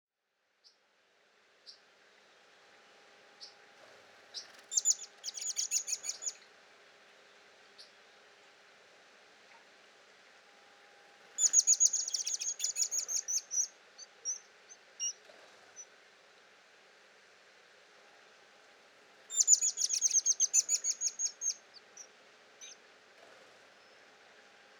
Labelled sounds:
White-throated Dipper (Cinclus cinclus)
- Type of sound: begging call
- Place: Åreberg, Tibro, Västergötland, Sweden
- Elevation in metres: 110
- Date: 2015-05-13 05:39
- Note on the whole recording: Adult foods nestlings. The recording is shortened intervals between vocalization